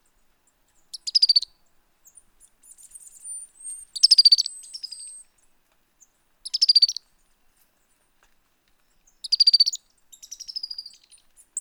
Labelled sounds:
Marcapata Spinetail (Cranioleuca marcapatae)
- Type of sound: song